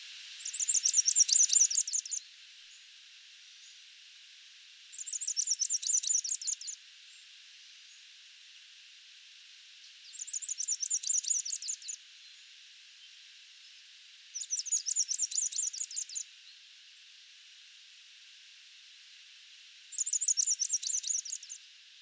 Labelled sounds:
Cinnamon-bellied Flowerpiercer (Diglossa baritula)
- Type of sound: song
- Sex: male
- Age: adult
- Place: Magdalena Contreras (near Ciudad de México), Ciudad de México, Mexico
- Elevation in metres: 2600
- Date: 2023-02-07 9:30